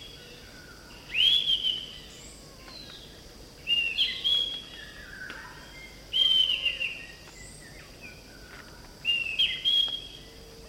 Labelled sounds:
Orange-sided Thrush (Geokichla peronii)
- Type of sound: song